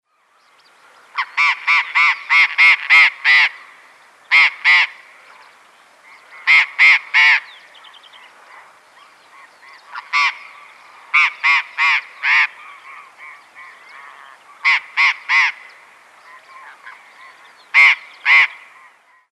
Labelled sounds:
Burrowing Parrot (Cyanoliseus patagonus)
- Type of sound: call
- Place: Quinimalal, La Pampa, Argentina
- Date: 1994-10-14